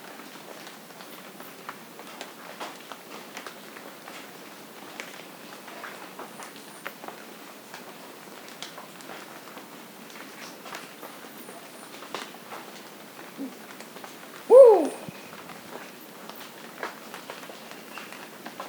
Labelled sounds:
Black-banded Owl (Strix huhula)
- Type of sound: song